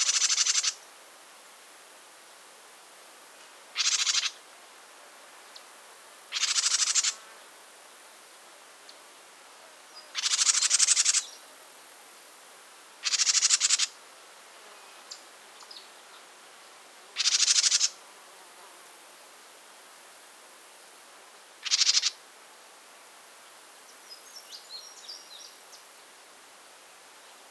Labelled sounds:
House Wren (Troglodytes aedon)
- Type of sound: call